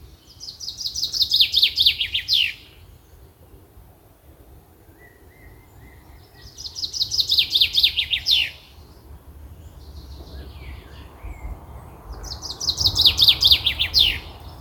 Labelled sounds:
Common Chaffinch (Fringilla coelebs)
- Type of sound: song
- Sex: male
- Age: adult
- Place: Osijek, Općina Osijek, Osječko-baranjska županija, Croatia
- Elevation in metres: 200
- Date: 2021-06-29 09:00